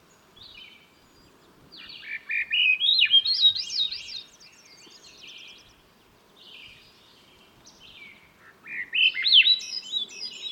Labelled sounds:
Swainson's Thrush (Catharus ustulatus)
- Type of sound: song
- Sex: male
- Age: adult
- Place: along Turbine Access Road, Dixville, Coos County, New Hampshire, United States
- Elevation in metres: 440
- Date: 2021-06-17 05:00